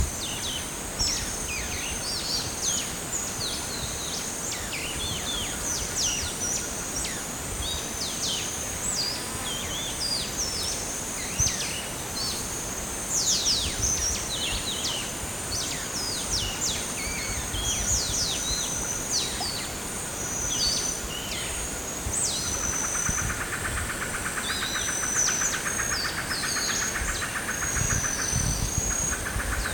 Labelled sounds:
Square-tailed Saw-wing (Psalidoprocne nitens)
- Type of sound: call, song
- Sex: female, male
- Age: adult
- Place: Djomo, Bayanga, Sangha-Mbare, Central African Republic
- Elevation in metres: 380
- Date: 2021-03-07 09:30